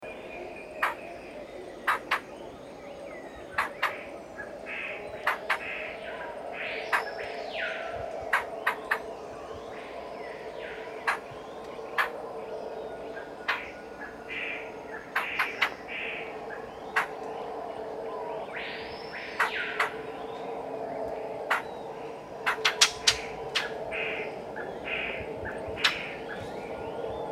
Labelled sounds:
Black-bellied Gnateater (Conopophaga melanogaster)
- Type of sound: alarm call, call
- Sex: male
- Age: adult
- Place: Parauapebas, State of Pará, Brazil
- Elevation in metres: 600
- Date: 2020-10-26 07:30